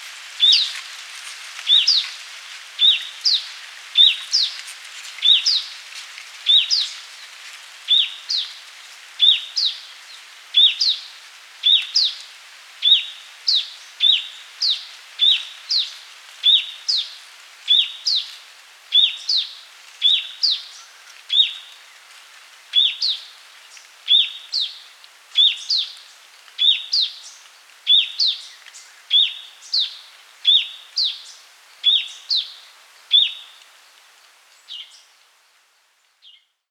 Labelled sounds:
Hill Prinia (Prinia superciliaris)